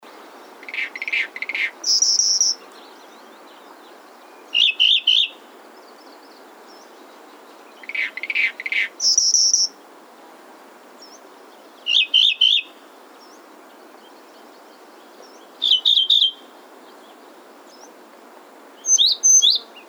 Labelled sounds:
Firethroat (Calliope pectardens)
- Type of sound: song
- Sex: male
- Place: Erlangshan, Sichuan, China
- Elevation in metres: 2740
- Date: 2014-06-02 18:27
- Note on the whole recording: Same male as XC183392